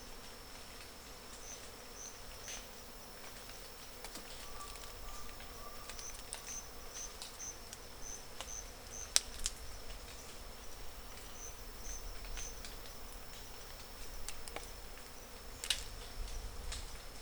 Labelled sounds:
Undulated Tinamou (Crypturellus undulatus)
- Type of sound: song